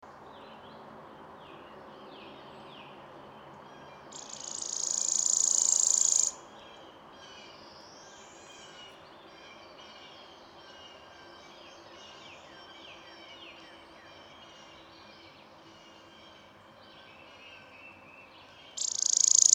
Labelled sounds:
Worm-eating Warbler (Helmitheros vermivorum)
- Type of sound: song
- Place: Holly Springs, Marshall County, Mississippi, United States
- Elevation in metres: 150
- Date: 2016-04-17 10:30
- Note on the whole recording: heard low in understory